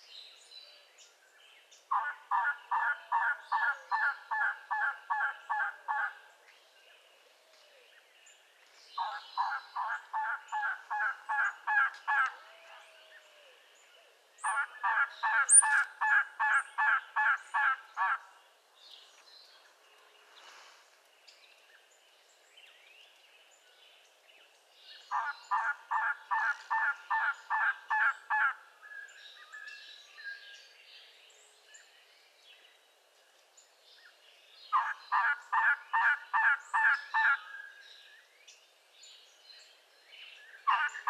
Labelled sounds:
Elegant Trogon (Trogon elegans)
- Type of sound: song